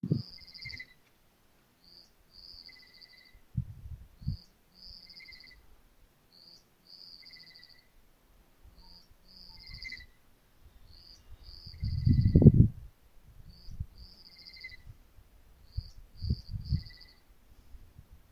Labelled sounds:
Black-chinned Hummingbird (Archilochus alexandri)
- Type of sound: display
- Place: Blythe, Riverside County, California, United States
- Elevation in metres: 80
- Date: 2020-04-13 18:30